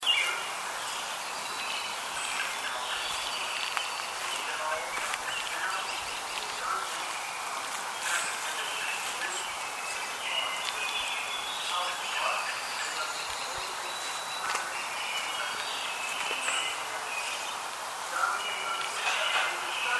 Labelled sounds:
American Robin (Turdus migratorius)
- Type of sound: song, hisselly song
- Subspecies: migratorius
- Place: Relative's yard, Briarcliff Manor, New York, United States
- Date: 2013-04-12 18:45